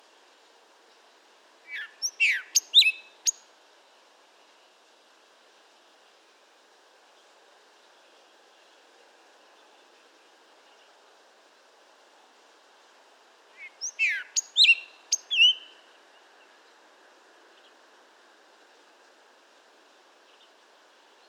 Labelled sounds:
Blue Mockingbird (Melanotis caerulescens)
- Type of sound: song
- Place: MX Distrito federal la Loma baja, Mexico
- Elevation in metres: 2400
- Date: 2021-03-22 07:30